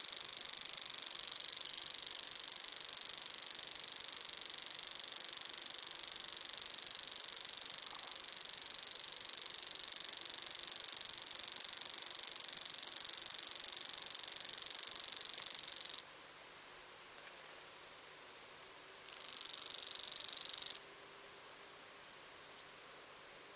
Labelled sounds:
Common Grasshopper Warbler (Locustella naevia)
- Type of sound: song